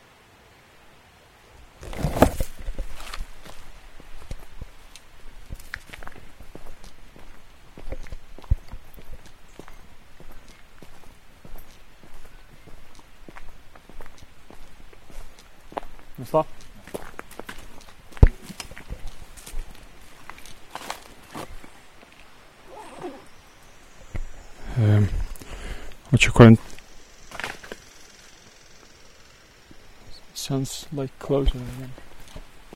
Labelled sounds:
Yellow-headed Manakin (Chloropipo flavicapilla)
- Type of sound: song